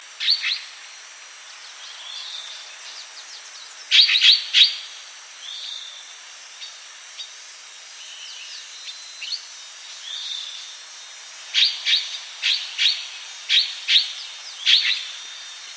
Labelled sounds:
Blue-headed Parrot (Pionus menstruus)
- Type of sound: call
- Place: Roura, Beauséjour, French Guiana
- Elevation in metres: 110
- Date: 2018-04-19 09:00